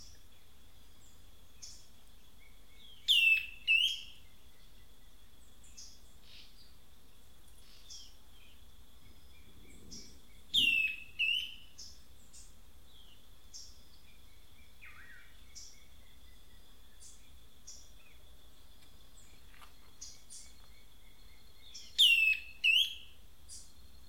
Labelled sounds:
Greenish Schiffornis (Schiffornis virescens)
- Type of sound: song
- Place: Anhembi, São Paulo, Brazil
- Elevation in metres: 460
- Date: 2019-06-09 08:30